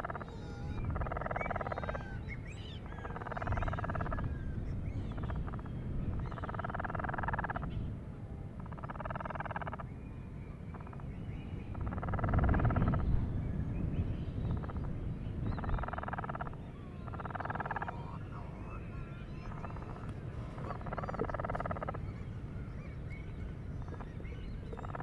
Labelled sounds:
Cape Verde Storm Petrel (Hydrobates jabejabe)
- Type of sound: song